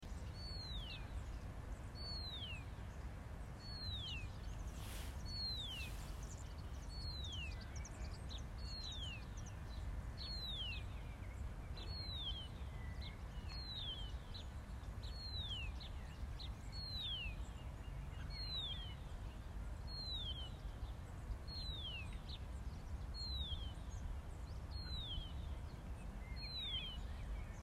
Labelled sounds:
Horsfield's Bronze Cuckoo (Chrysococcyx basalis)
- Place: Reservoir, City of Darebin, Victoria, Australia
- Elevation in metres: 70
- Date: 2021-10-31 10:30